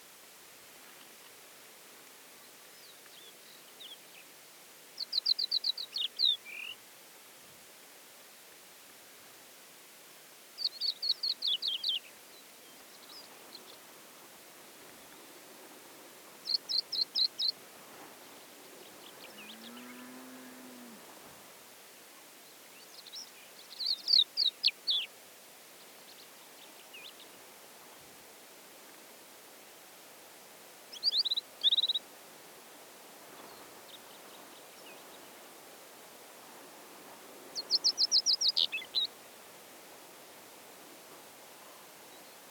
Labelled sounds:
Red-capped Lark (Calandrella cinerea)
- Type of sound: song